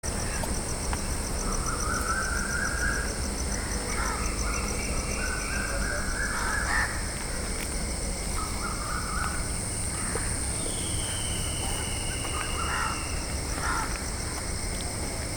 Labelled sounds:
Asian Koel (Eudynamys scolopaceus)
- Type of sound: call
- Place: Bardez (near Calangute), North Goa, Goa, India
- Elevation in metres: 10
- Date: 2014-11-20 06:00